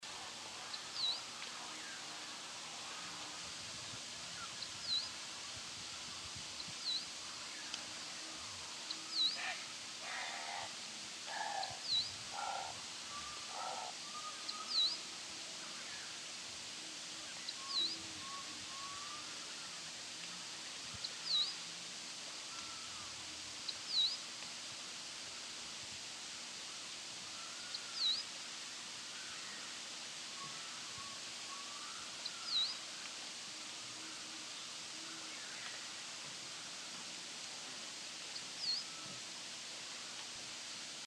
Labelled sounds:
Spot-tailed Nightjar (Hydropsalis maculicaudus)
- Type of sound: song
- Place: Rio Três Irmãos, Barão de Melgaço, Mato Grosso, Brazil
- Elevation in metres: 110
- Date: 2007-07-13 5:30
- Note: DCB 581-11